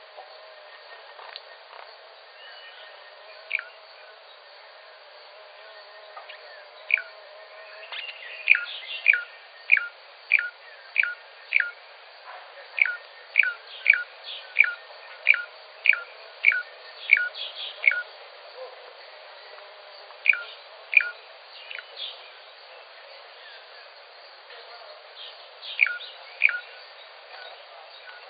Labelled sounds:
Pale Batis (Batis soror)
- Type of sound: call